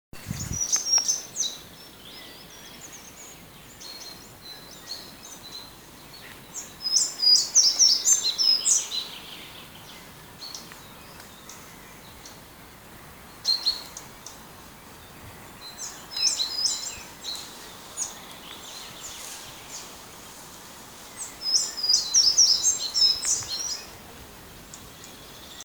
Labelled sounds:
Semicollared Flycatcher (Ficedula semitorquata)
- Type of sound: song
- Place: Goritsa, Byala, Varna, Bulgaria
- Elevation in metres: 200
- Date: 2015-05-13 14:30
- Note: Recording only by mobile Samsung Galaxy S3